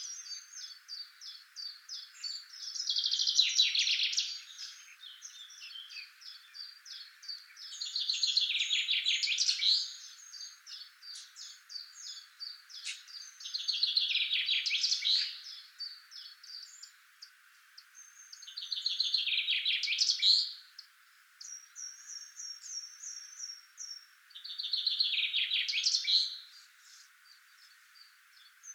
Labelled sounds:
Common Chaffinch (Fringilla coelebs)
- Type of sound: song